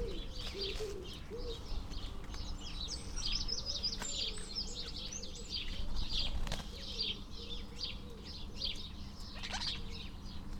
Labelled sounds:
Common Starling (Sturnus vulgaris)